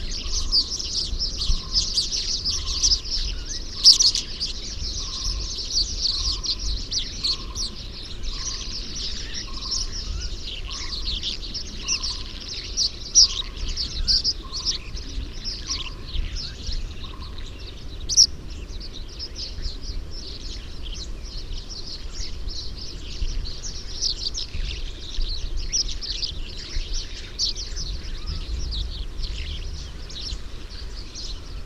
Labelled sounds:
Nepal House Martin (Delichon nipalense)
- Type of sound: call